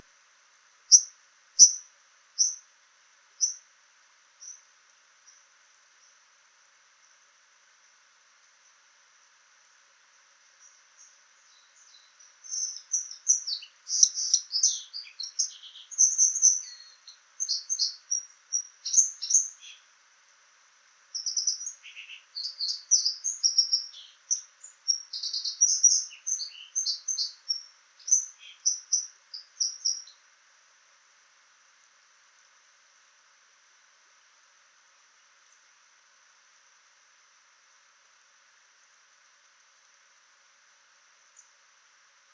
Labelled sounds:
White-throated Dipper (Cinclus cinclus)
- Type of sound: call, flight call, song
- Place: Menétrux-en-Joux, Jura, Bourgogne-Franche-Comté, France
- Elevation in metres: 650
- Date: 2022-01-29 17:00